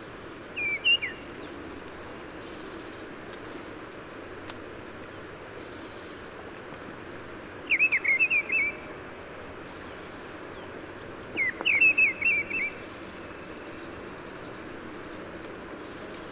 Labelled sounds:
Mistle Thrush (Turdus viscivorus)
- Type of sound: song